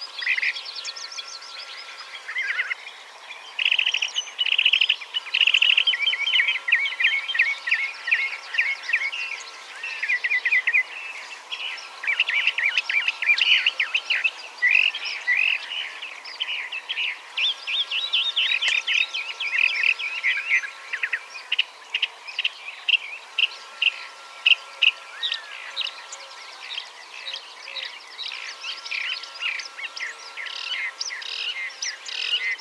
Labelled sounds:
Northern Mockingbird (Mimus polyglottos)